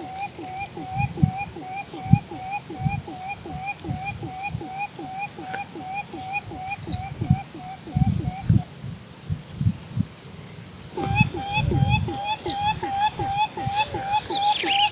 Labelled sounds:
Red-chested Flufftail (Sarothrura rufa)
- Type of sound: call